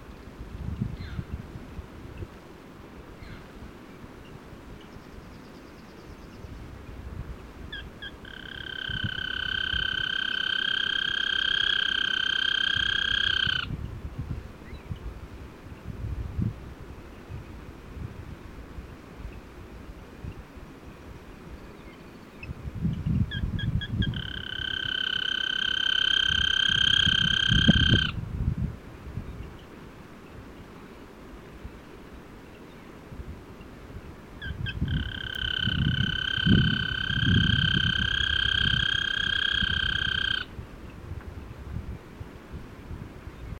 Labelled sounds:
Paramo Tapaculo (Scytalopus opacus)
- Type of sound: song